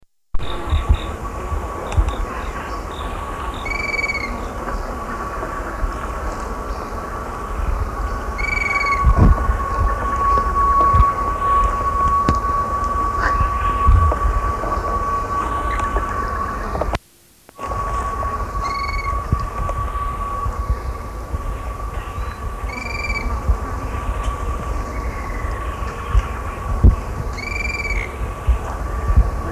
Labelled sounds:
White-bellied Pygmy Tyrant (Myiornis albiventris)
- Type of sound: Song response to playback
- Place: Quebrada Upaquihua (Tarapoto) San Martin, Peru
- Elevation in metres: 325
- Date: 2005-10-05 10:45